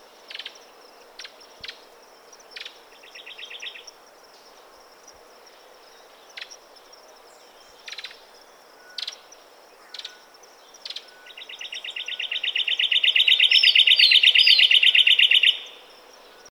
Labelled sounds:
Evergreen Forest Warbler (Bradypterus lopezi)
- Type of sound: song